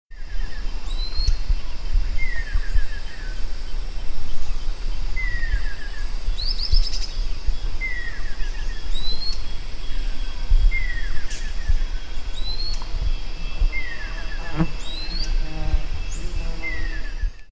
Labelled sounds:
Dusky Purpletuft (Iodopleura fusca)
- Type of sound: song
- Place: Roura, French Guiana
- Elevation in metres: 110
- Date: 2013-08-12 10:30
- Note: Border of secondary forest